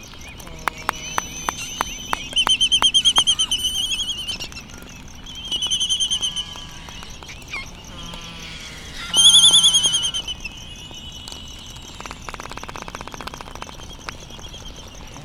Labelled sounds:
Laysan Albatross (Phoebastria immutabilis)